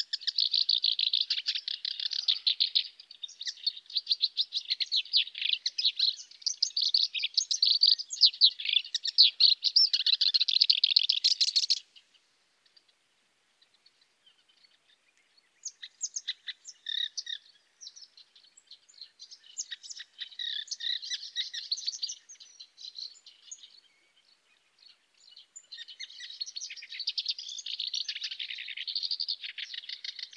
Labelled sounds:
Black-browed Reed Warbler (Acrocephalus bistrigiceps)
- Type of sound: song